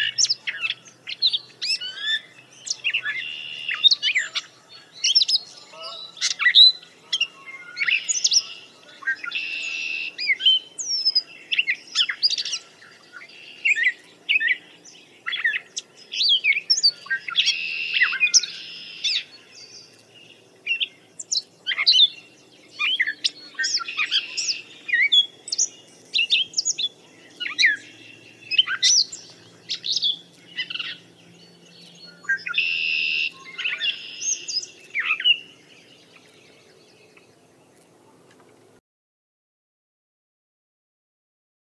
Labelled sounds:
Grey Catbird (Dumetella carolinensis)